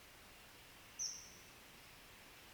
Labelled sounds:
Common Kingfisher (Alcedo atthis)
- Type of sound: flight call
- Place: Gmina Święciechowa (near Tarnowałąka), leszczyński, Wielkopolskie, Poland
- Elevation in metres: 80
- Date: 2021-08-27 19:20